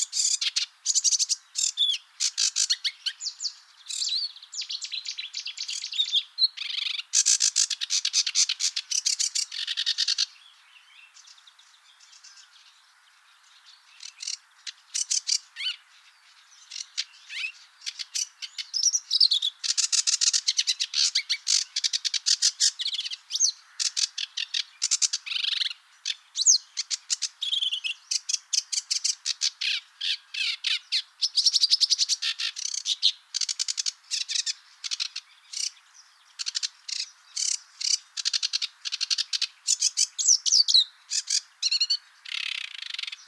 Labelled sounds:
Sedge Warbler (Acrocephalus schoenobaenus)
- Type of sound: song